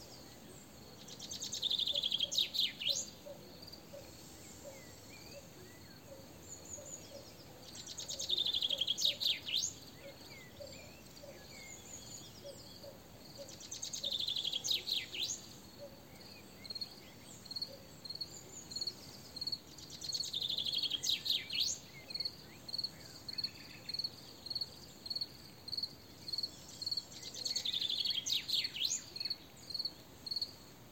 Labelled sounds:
Common Chaffinch (Fringilla coelebs)
- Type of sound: song
- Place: Cuenca Alta del Manzanares (near Soto del Real), Madrid, Comunidad de Madrid, Spain
- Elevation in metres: 1100
- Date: 2020-05-22 8:23